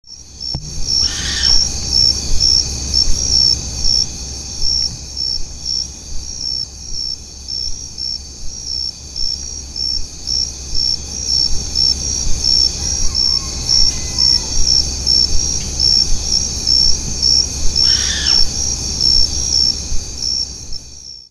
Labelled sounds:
Striped Owl (Asio clamator)
- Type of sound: call
- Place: Villa Nueva de Quepos, Costa Rica
- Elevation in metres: 170
- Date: 2018-01-07 22:30